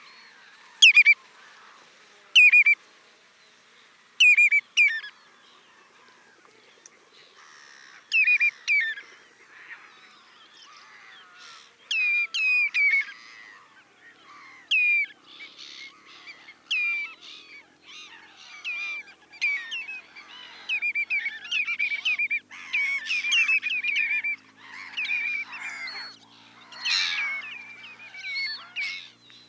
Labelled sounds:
Common Redshank (Tringa totanus)
- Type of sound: alarm call, flight call
- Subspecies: eurhina
- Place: Durgun, Khovd, Mongolia
- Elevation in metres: 1200
- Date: 2022-09-03 09:00